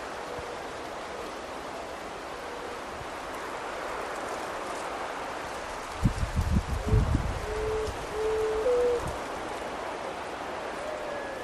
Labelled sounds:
West Peruvian Dove (Zenaida meloda)
- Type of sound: song